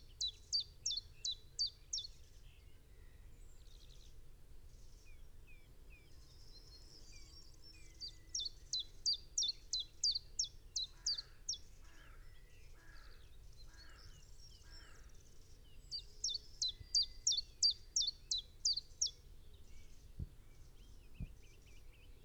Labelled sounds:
Common Chiffchaff (Phylloscopus collybita)
- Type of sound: song